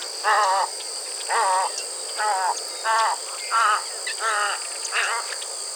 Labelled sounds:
Tricolored Heron (Egretta tricolor)
- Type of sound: call
- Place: TM Goodwin WMA, Brevard County, Florida, United States
- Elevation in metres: 10
- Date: 2017-03-07 07:30
- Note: Bird feeding in marsh